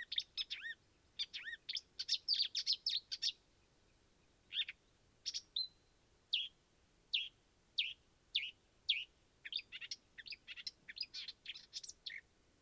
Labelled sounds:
Marsh Warbler (Acrocephalus palustris)
- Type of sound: song